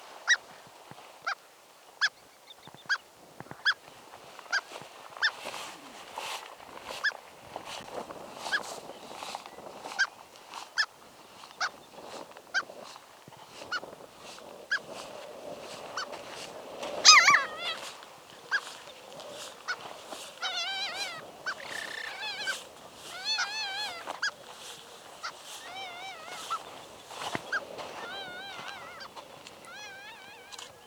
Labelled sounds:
Parasitic Jaeger (Stercorarius parasiticus)
- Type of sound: alarm call, call, flight call, song
- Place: Eastern Region, Iceland
- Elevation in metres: 10
- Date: 2018-08-02 20:00